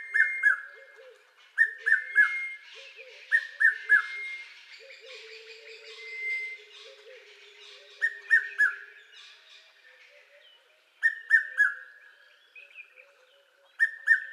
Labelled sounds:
Red-chested Cuckoo (Cuculus solitarius)
- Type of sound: song